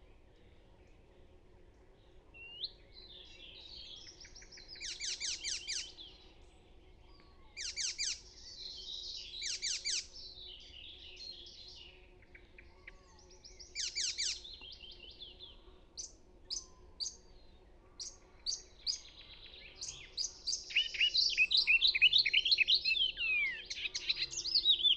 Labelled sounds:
Icterine Warbler (Hippolais icterina)